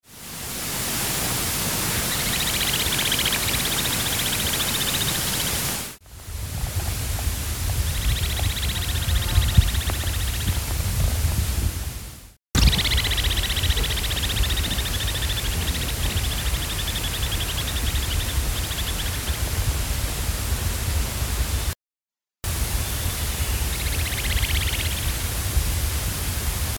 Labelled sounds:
Steinbach's Canastero (Pseudasthenes steinbachi)
- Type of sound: song
- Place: Salta: Los Colorados (2), PN Cardones, Argentina
- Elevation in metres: 2791
- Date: 2019-01-22 09:10